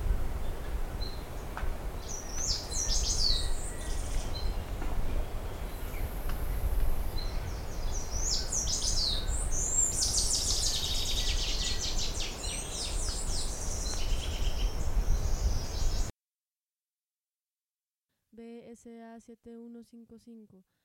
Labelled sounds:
Dusky-headed Brushfinch (Atlapetes fuscoolivaceus)